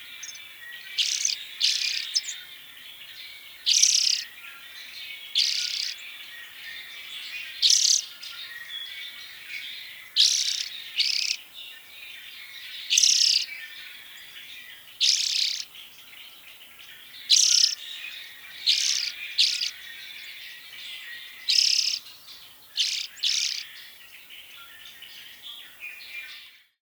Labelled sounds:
Spotted Towhee (Pipilo maculatus)